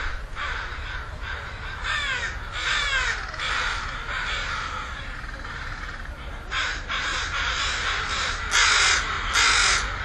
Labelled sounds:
American Crow (Corvus brachyrhynchos)
- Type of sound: call